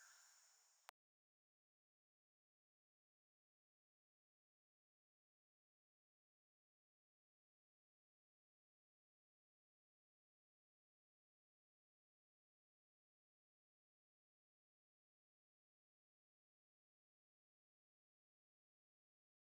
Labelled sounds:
Spotted Thrush-Babbler (Illadopsis turdina)